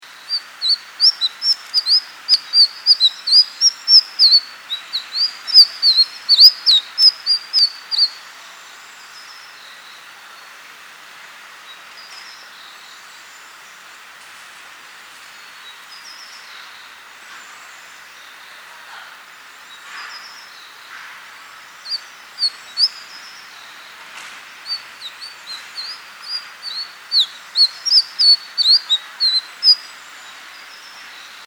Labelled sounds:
Indigo Flycatcher (Eumyias indigo)
- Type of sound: song
- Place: Mount Kinabalu, Sabah, Borneo, Malaysia